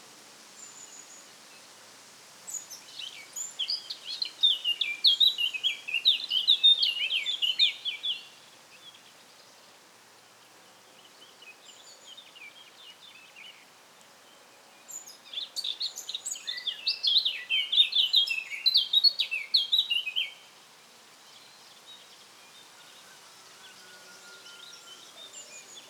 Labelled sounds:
Eurasian Blackcap (Sylvia atricapilla)
- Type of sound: song